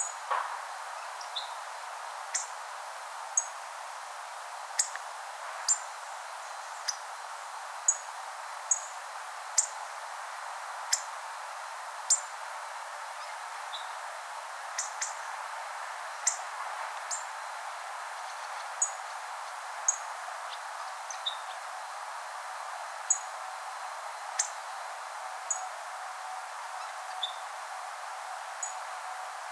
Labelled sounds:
Hawfinch (Coccothraustes coccothraustes)
- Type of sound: call